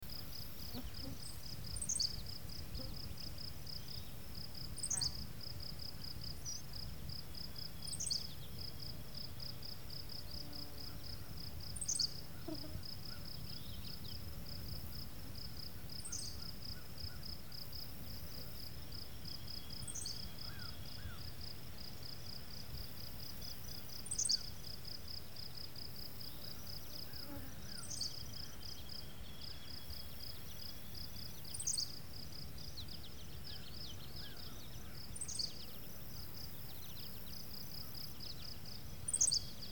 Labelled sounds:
Henslow's Sparrow (Centronyx henslowii)
- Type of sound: song
- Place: Wildcat Den State Park (near Muscatine), Muscatine, Iowa, United States
- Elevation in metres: 180
- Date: 2013-07-01 09:00
- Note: Bird was singing (but hidden from view) out in an old weedy pasture on the northwest side of the park. It came in with a little pishing, scolded us for a bit, then resumed singing from a low perch. Habitat is grassland with a few scattered small shrubs